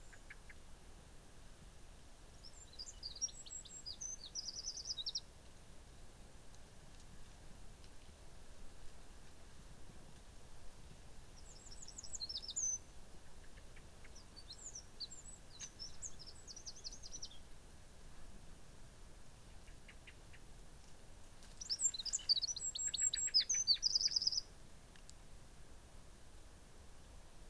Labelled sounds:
Eurasian Wren (Troglodytes troglodytes)
- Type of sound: subsong